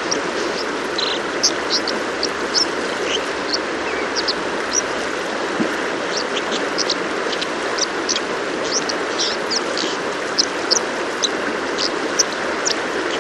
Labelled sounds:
White-throated Dipper (Cinclus cinclus)